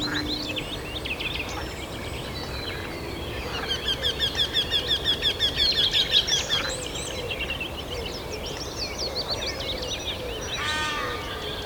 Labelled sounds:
Eurasian Wryneck (Jynx torquilla)
- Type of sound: song